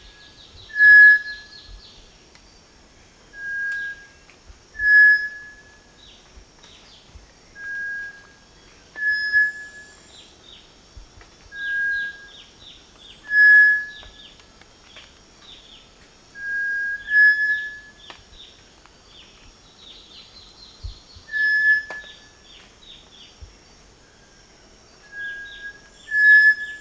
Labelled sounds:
Cinereous Tinamou (Crypturellus cinereus)
- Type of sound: call